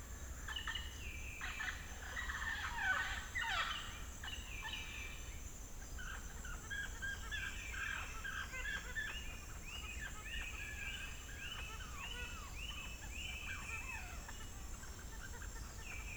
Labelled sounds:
Southern Mealy Amazon (Amazona farinosa)
- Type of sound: song